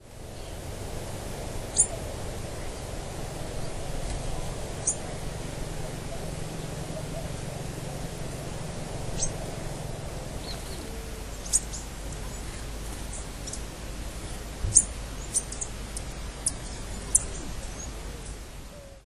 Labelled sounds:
Diademed Tanager (Stephanophorus diadematus)
- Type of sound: call, flight call
- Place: Departamento de Salto - Río Arapey Chico- Pueblo Las Flores, Uruguay
- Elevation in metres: 90
- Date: 2018-07-27 17:00